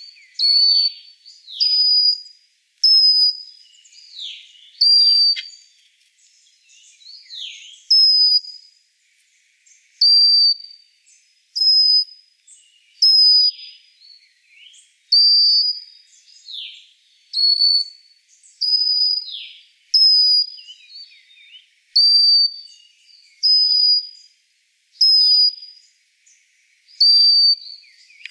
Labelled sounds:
Pygmy Cupwing (Pnoepyga pusilla)
- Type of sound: call